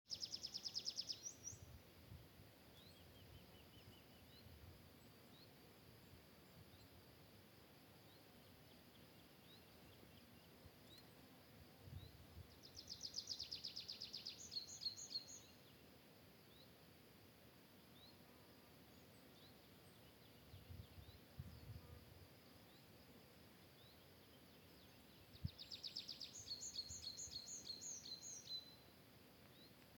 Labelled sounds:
Tree Pipit (Anthus trivialis)
- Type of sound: song
- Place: ZPS Sila grande, Italy
- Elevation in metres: 1600
- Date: 2023-07-08 09:43